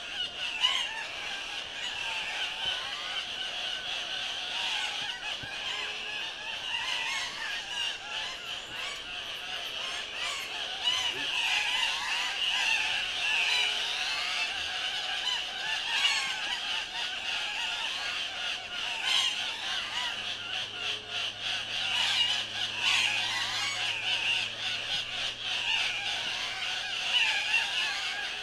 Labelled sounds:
Andean Cock-of-the-rock (Rupicola peruvianus)
- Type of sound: song